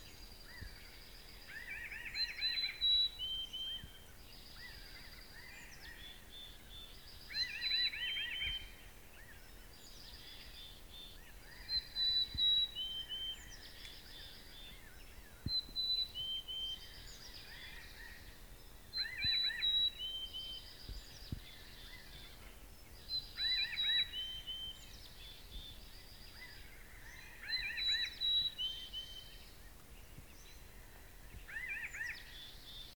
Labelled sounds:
Mountain Chickadee (Poecile gambeli)
- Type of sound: song